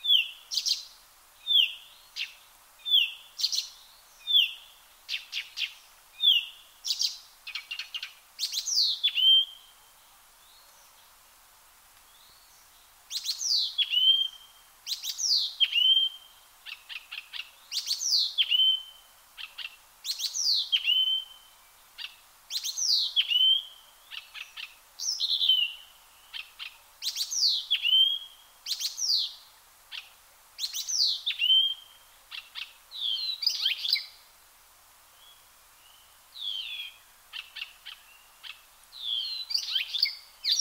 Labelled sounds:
Blyth's Reed Warbler (Acrocephalus dumetorum)